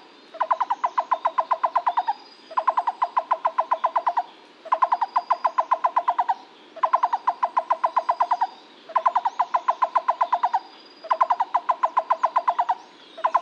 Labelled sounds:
Chinese Barbet (Psilopogon faber)
- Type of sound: song